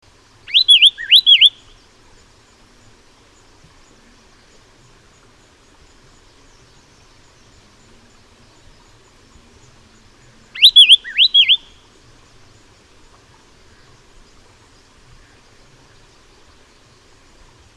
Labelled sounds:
Tawny-breasted Wren-Babbler (Spelaeornis longicaudatus)
- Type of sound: song
- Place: Shillong, Meghalaya, India
- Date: 2006-02-22